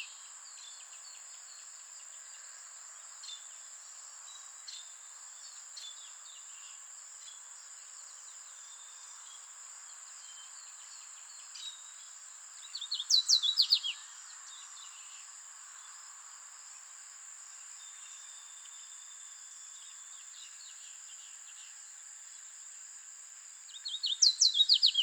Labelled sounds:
Mangrove Warbler (Setophaga petechia)
- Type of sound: song